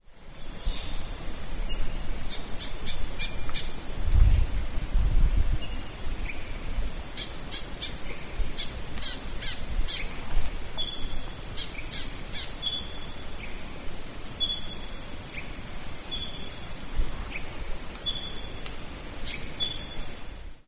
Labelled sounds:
Bohol Sunbird (Aethopyga decorosa)
- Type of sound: alarm call, call
- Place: Bilar, Bohol, Central Visayas, Philippines
- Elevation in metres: 300
- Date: 2014-07-18 09:00
- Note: Male seen - foraging low in roadside shrub and giving contact / agitation calls